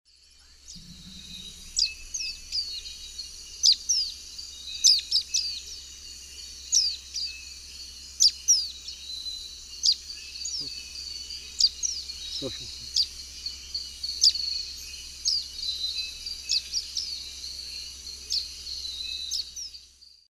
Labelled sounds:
Social Flycatcher (Myiozetetes similis)
- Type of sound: dawn song
- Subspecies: similis
- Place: Sucumbíos: 'Sacha Lodge', n bank Río Napo, Ecuador
- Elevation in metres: 220